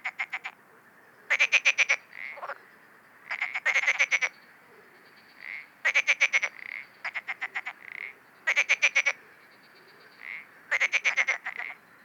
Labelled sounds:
Marsh Frog (Pelophylax ridibundus)
- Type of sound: advertisement call